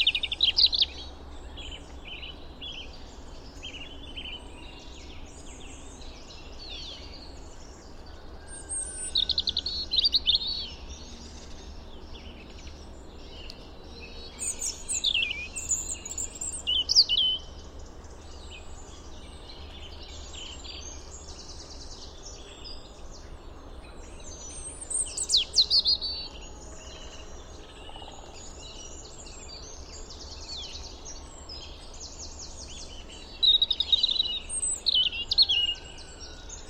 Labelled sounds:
European Robin (Erithacus rubecula)
- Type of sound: song